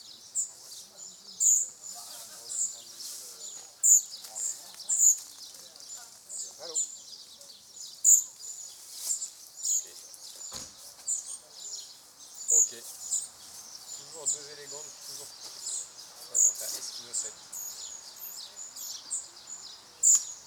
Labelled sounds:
Mediterranean Flycatcher (Muscicapa tyrrhenica)
- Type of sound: call
- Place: Arrondissement d'Ajaccio (near Serra-di-Ferro), Corse-du-Sud, Corsica, France
- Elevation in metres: 0
- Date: 2022-07-01 10:00